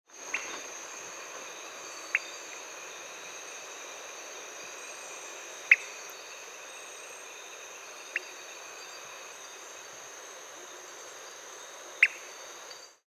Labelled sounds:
Blackish Nightjar (Nyctipolus nigrescens)
- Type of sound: call
- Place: Mozeskreek area, W Suriname, Suriname
- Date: 2014-03-13 05:30